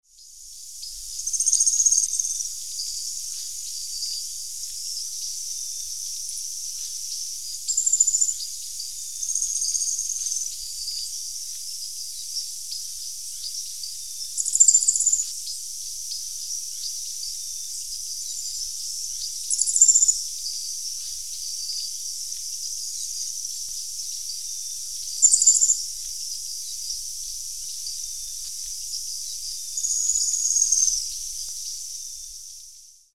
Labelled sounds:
White-wedged Piculet (Picumnus albosquamatus)
- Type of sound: song
- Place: Transpantaneira, Pantanal, MG, Brazil
- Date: 1995-11-14